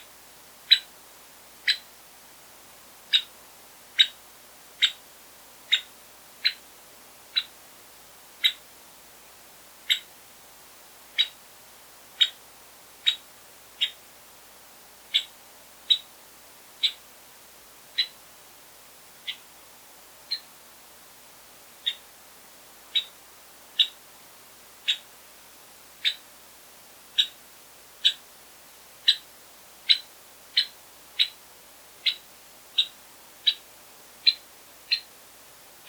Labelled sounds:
Nuttall's Woodpecker (Dryobates nuttallii)
- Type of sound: call